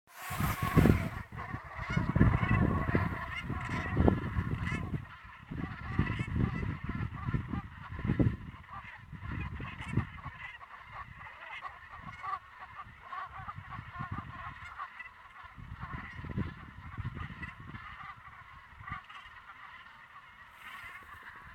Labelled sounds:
Brant Goose (Branta bernicla)
- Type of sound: call
- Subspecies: bernicla
- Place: North Norfolk District (near Cley next the Sea), Norfolk, England, United Kingdom
- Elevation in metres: 0
- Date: 2017-01-27 12:30